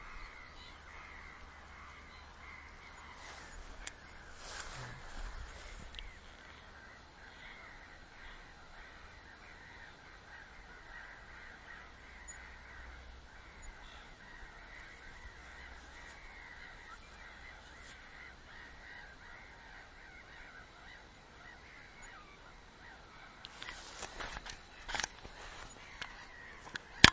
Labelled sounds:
Black-headed Gull (Chroicocephalus ridibundus)
- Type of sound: call, flight call
- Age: adult
- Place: Gmina Spytkowice (near Spytkowice), Powiat oświęcimski, Małopolskie, Poland
- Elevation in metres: 220
- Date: 2021-04-25 09:53
- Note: big group of gulls